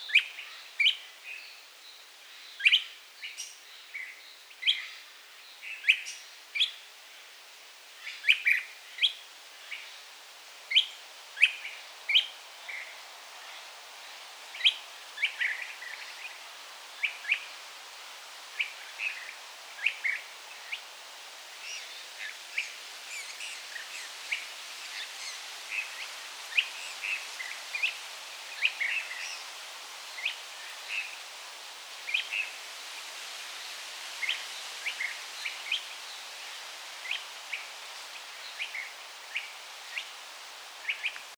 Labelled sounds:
Brown-crested Flycatcher (Myiarchus tyrannulus)
- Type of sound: call